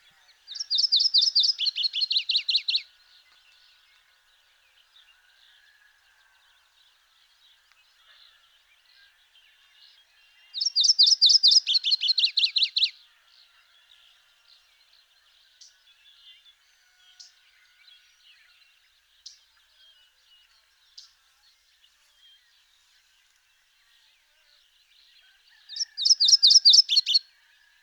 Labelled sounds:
Black-polled Yellowthroat (Geothlypis speciosa)
- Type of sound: song
- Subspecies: limnatis
- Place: Erongarícuaro, Michoacán, Mexico
- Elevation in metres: 2000
- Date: 2020-07-11 09:00